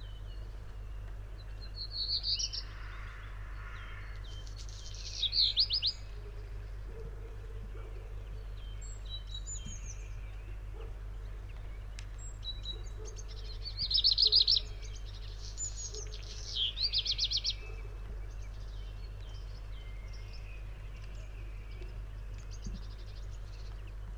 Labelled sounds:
Black Redstart (Phoenicurus ochruros)
- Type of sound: song